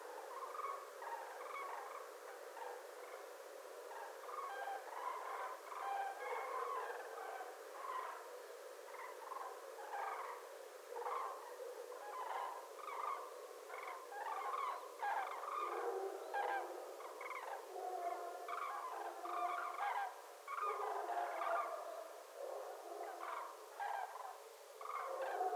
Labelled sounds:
Common Crane (Grus grus)
- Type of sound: nocturnal flight call
- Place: Osona (near Prats de Lluçanès), Barcelona, Catalunya, Spain
- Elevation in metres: 700
- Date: 2021-03-10 21:30